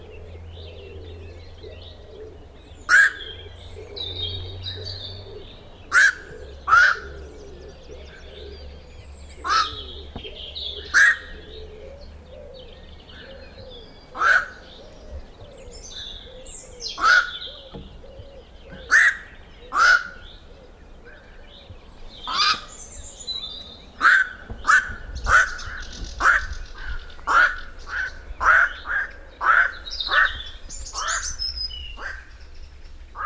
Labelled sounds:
Black-crowned Night Heron (Nycticorax nycticorax)
- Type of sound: call